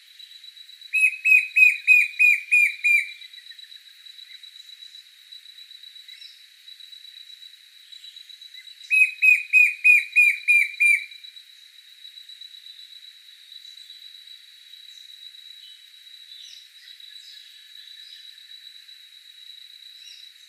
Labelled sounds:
White-shouldered Fire-eye (Pyriglena leucoptera)
- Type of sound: song
- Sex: male
- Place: Green Trail, Reserva Ecológica de Guapiaçu, RJ, Brazil
- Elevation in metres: 170
- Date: 2015-08-20 06:30